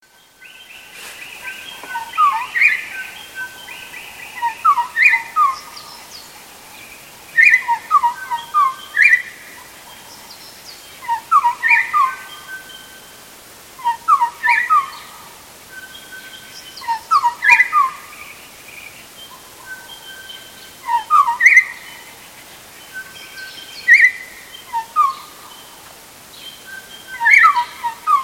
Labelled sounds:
Southern Boubou (Laniarius ferrugineus)
- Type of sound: song
- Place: Graaff-Reinet, Western District, Eastern Cape, South Africa
- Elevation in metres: 950
- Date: 2019-03-30 08:00